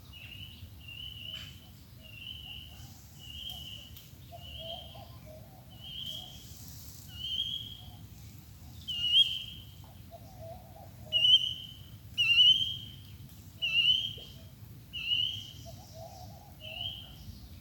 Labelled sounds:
Grey-tailed Tattler (Tringa brevipes)
- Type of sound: flight call
- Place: Lee Point, Darwin Municipality, Northern Territory, Australia
- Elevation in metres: 10
- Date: 2024-04-05 08:21